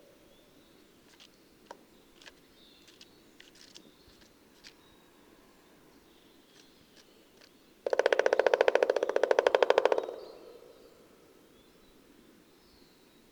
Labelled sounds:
Eurasian Three-toed Woodpecker (Picoides tridactylus)